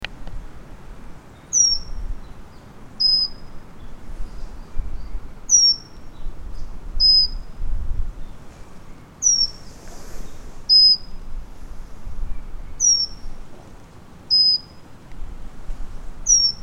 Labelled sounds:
Pygmy Cupwing (Pnoepyga pusilla)
- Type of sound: song
- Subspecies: pusilla
- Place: Eaglenest Wildlife Sanctuary, Arunachal Pradesh, India
- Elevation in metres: 2150
- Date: 2012-04-22 07:40